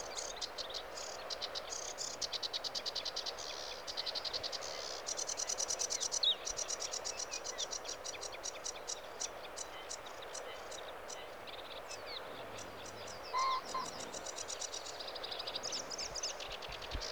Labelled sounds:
Sedge Warbler (Acrocephalus schoenobaenus)
- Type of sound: song